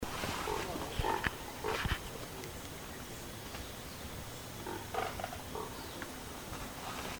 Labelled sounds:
Neotropic Cormorant (Nannopterum brasilianum)
- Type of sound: song
- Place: La Vega, Vereda La Libertad (Cundinamarca-Colombia), Colombia
- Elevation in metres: 1600
- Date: 2011-12-31 08:00